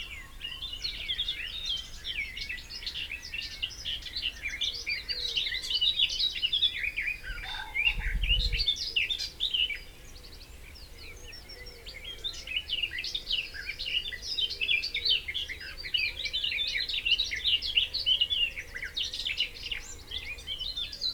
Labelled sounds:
Garden Warbler (Sylvia borin)
- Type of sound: song